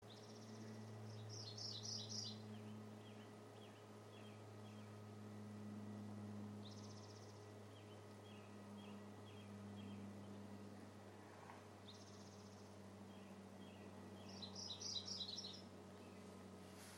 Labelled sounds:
MacGillivray's Warbler (Geothlypis tolmiei)
- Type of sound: song
- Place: Washington (near Everson), Whatcom County, Washington, United States
- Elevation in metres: 30
- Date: 2019-05-18 07:00